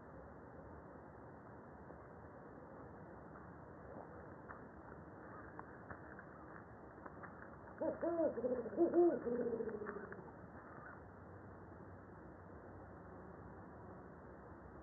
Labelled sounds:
Lesser Horned Owl (Bubo magellanicus)
- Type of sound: song